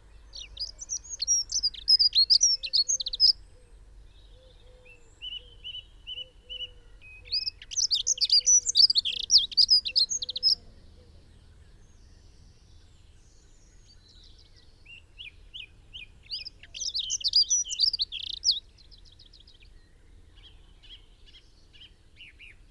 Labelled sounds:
Dunnock (Prunella modularis)
- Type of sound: song